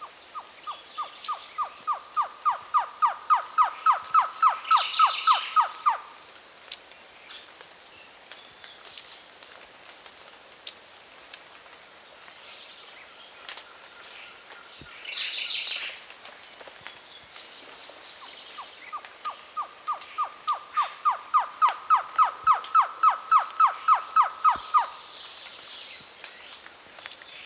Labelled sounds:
Surucua Trogon (Trogon surrucura)
- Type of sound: song